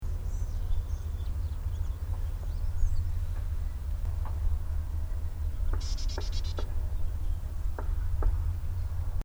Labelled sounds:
Lesser Whitethroat (Curruca curruca)
- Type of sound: call
- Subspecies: blythi
- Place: Goedereede (near Ouddorp), Goeree-Overflakkee, Zuid-Holland, Netherlands
- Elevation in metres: 10
- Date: 2016-10-25 10:30
- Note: The result from the DNA work showed it to be a S. c. blythi